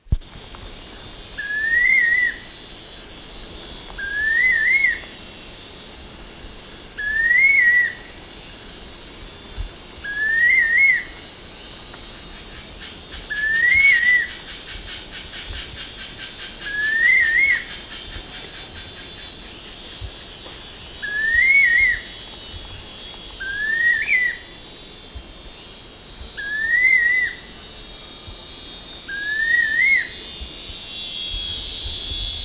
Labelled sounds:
Rufous-tailed Flatbill (Ramphotrigon ruficauda)
- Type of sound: call
- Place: Noel Kempff Mercado National Park, Los Fierros, Bolivia
- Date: 2002-10-29 05:40
- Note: Perch height 8 m. Distance to mike: 15 m. Response to playback. Bird approached on playback. series of loud calls given after whistled immitation of calls. Habitat: Evergreen lowland forest, Terra firme forest. Ref: NKM02A37